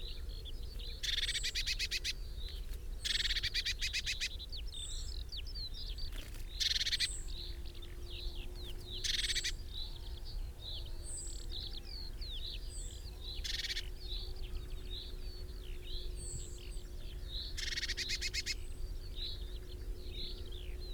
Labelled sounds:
Eurasian Blue Tit (Cyanistes caeruleus)
- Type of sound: call